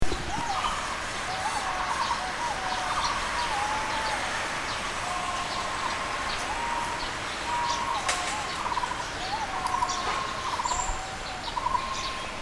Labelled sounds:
White-bellied Green Pigeon (Treron sieboldii)
- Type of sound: song
- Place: National Taiwan University, Taipei City, Taiwan
- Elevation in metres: 20
- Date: 2012-03-23 08:07